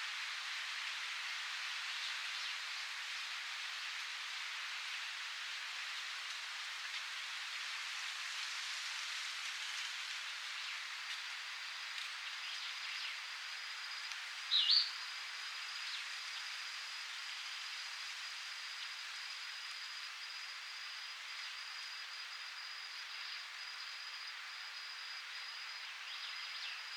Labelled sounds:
Greenish Elaenia (Myiopagis viridicata)
- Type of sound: call